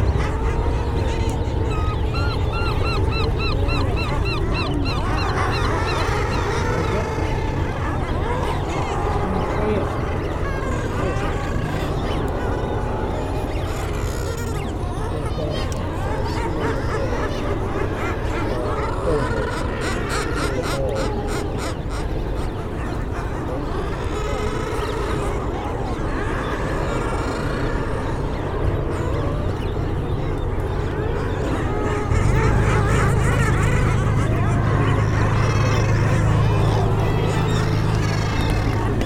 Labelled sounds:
Common Murre (Uria aalge)